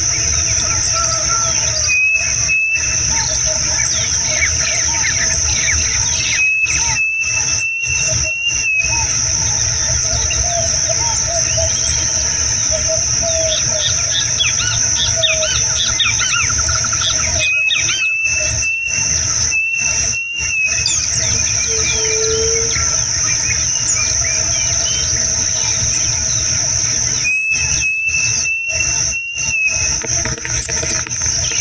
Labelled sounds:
Striped Cuckoo (Tapera naevia)
- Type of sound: song
- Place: Salinas de Sisiguayo, Usulután Department, El Salvador
- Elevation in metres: 0
- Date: 2022-12-08 06:30
- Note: Vista y escuchada en una zona de sabana